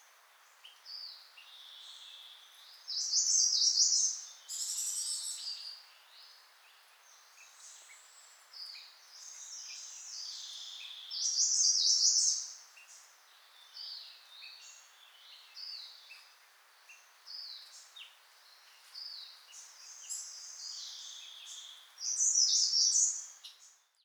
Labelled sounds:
Davison's Leaf Warbler (Phylloscopus intensior)
- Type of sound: song